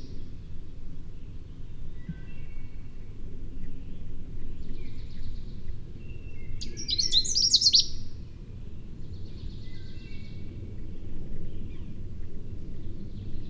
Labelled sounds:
Canada Warbler (Cardellina canadensis)
- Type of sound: song